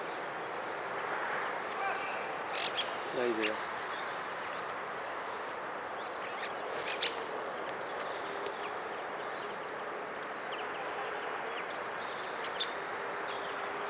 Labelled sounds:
Ring Ouzel (Turdus torquatus)
- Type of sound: flight call, various calls
- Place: Lège-Cap-Ferret, Gironde, Nouvelle-Aquitaine, France
- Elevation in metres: 10
- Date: 2019-10-22 09:00